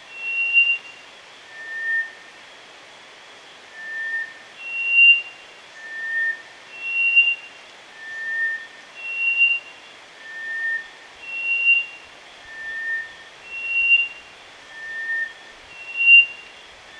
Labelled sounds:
Chestnut-breasted Wren (Cyphorhinus thoracicus)
- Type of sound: song